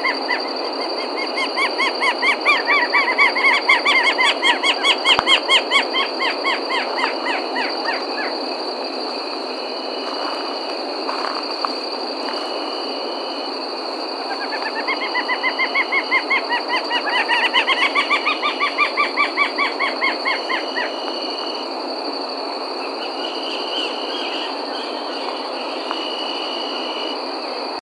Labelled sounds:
Koepcke's Screech Owl (Megascops koepckeae)
- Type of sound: song